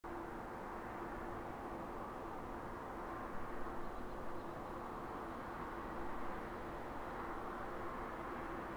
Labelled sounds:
Wood Sandpiper (Tringa glareola)
- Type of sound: Nocturnal flight call, flight call
- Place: Cossato, Provincia di Biella, Piemonte, Italy
- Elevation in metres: 240
- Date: 2018-09-26 02:00